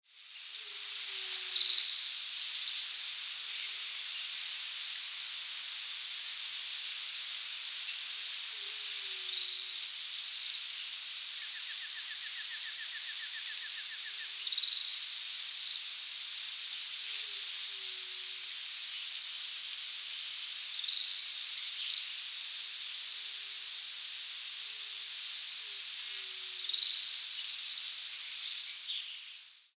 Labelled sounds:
Plain Inezia (Inezia inornata)
- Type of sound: song
- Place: Lumbreras-Las Lajitas, Jujuy, Argentina
- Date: 2004-10-07